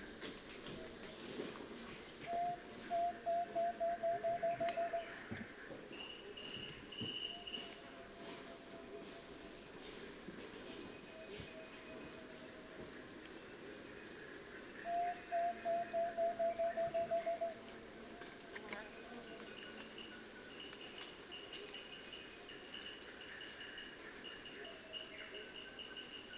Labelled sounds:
Yellow-spotted Barbet (Buccanodon duchaillui)
- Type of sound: song